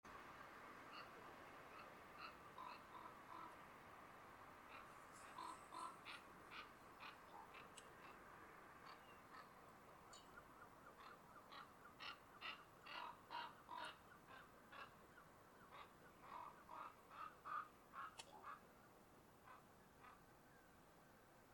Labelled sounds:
Northern Raven (Corvus corax)
- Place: Great Britain (near Highbridge), Somerset, England, United Kingdom
- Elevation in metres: 10
- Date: 2020-09-06 06:38
- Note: Background noise filtered out